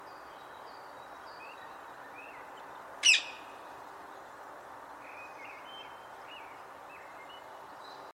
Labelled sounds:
Rose-ringed Parakeet (Psittacula krameri)
- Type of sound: alarm call
- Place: Langgewann, Heidelberg, Baden-Württemberg, DE, Germany
- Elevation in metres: 110
- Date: 2021-03-25 08:19